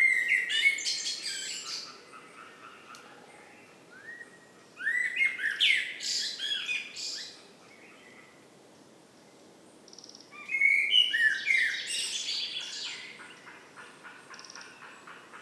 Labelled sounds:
Common Blackbird (Turdus merula)
- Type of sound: song